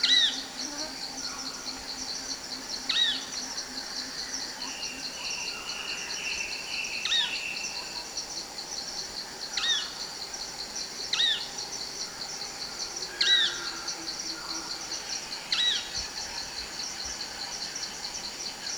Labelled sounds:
Heart-spotted Woodpecker (Hemicircus canente)
- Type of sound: song